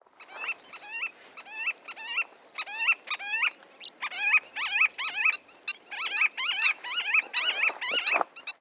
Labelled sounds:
White-tailed Lapwing (Vanellus leucurus)
- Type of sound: alarm call
- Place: Samarqand Region, Uzbekistan
- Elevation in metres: 280
- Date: 2021-06-05 18:00